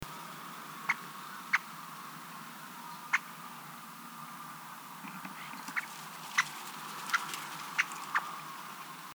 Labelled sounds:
Great-tailed Grackle (Quiscalus mexicanus)
- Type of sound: call
- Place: Brighton, Adams County, Colorado, United States
- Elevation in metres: 1600
- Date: 2016-12-30 11:15